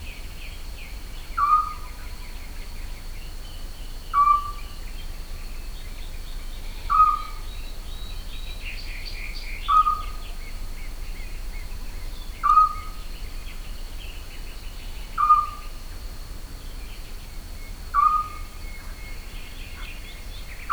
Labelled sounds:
Eurasian Scops Owl (Otus scops)
- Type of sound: song